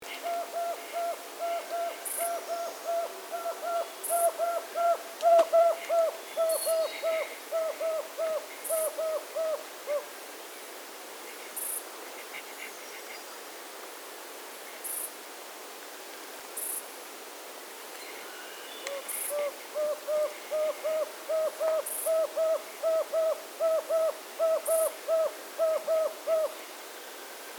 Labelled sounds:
Bare-shanked Screech Owl (Megascops clarkii)
- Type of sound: song
- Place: Sendero Los Quetzales, Chiriqui Province, Panama
- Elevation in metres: 2300
- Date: 2009-03-21 19:00
- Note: bird was very close, but calls were very quiet